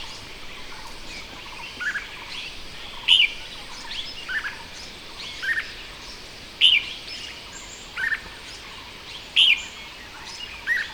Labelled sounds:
Red-whiskered Bulbul (Pycnonotus jocosus)
- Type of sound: song